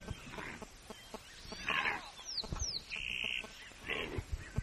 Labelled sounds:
Kori Bustard (Ardeotis kori)
- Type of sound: call
- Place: Bochum, Central, Limpopo, South Africa
- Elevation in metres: 950
- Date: 2014-11-12 11:30
- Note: Calling from thick thorn bushes at Blouberg Reserve